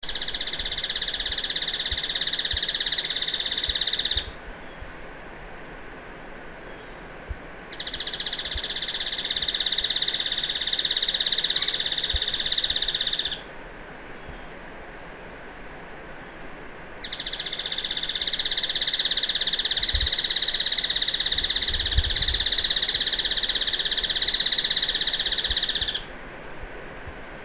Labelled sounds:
Trilling Tapaculo (Scytalopus parvirostris)
- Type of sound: song
- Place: Wayqecha Research Station, Manu Road, Peru
- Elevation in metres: 2900
- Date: 2015-06-08 15:30